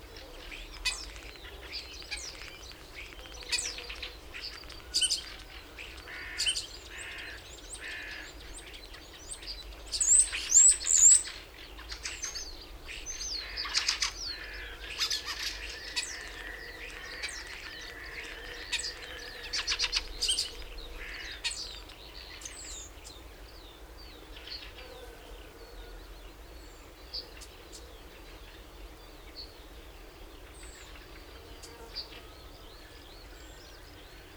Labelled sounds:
Common Starling (Sturnus vulgaris)
- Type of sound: song